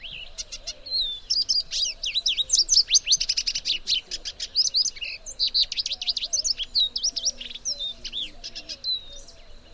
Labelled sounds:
Lesser Goldfinch (Spinus psaltria)
- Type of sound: song
- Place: Oaxaca, Teotitlan del Valle, Mexico
- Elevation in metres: 1700
- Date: 2015-06-28 08:00